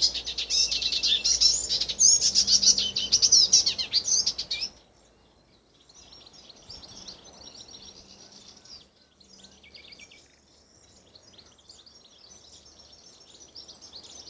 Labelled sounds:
Western Olivaceous Warbler (Iduna opaca)
- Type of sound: song